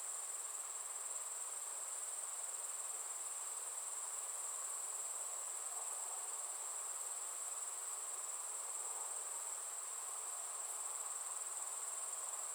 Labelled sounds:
Common Blackbird (Turdus merula)